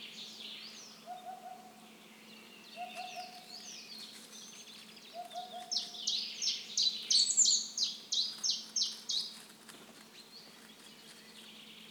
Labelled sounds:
Eurasian Hoopoe (Upupa epops)